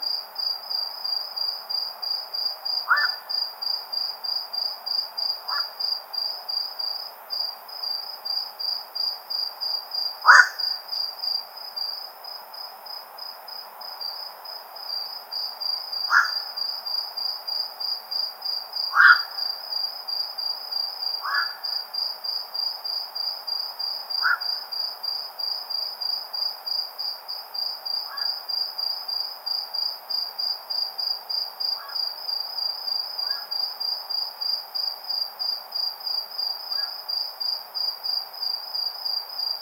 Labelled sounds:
Black-crowned Night Heron (Nycticorax nycticorax)
- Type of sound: flight call, nocturnal flight call
- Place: Alt Empordà (near Castelló d'Empúries), Girona, Catalunya, Spain
- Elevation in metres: 0
- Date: 2019-08-18 02:25